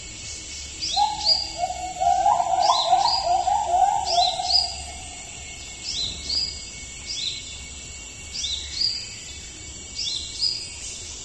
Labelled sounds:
Brown-throated Sunbird (Anthreptes malacensis)